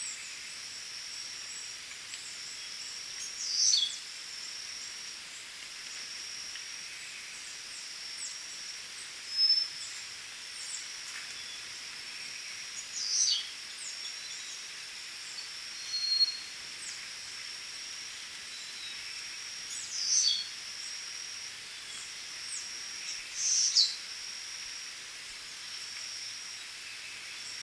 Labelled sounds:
Rufous-headed Tailorbird (Phyllergates heterolaemus)
- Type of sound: call
- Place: New Bataan, Compostela Valley, Davao Region, Philippines
- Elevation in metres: 1100
- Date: 2020-02-12 13:54